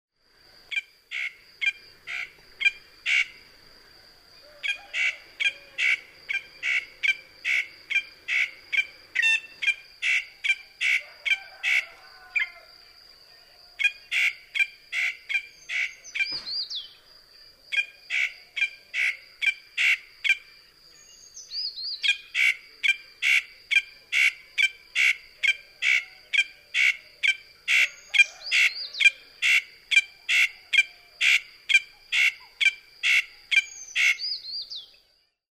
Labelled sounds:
Crested Drongo (Dicrurus forficatus)
- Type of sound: song
- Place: Ifaty spiny forest, Toliara, Madagascar
- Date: 2012-10-17 05:30